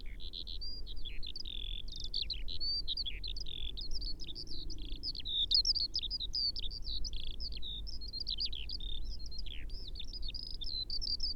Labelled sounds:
Eurasian Skylark (Alauda arvensis)
- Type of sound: song